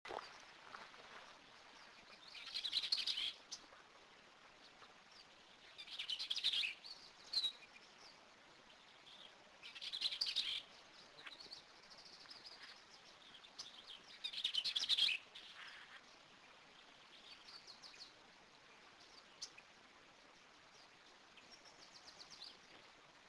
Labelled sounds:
Bell's Vireo (Vireo bellii)
- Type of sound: song
- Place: Patagonia Lake, Santa Cruz County, AZ, United States
- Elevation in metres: 1180
- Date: 2009-03-31 14:30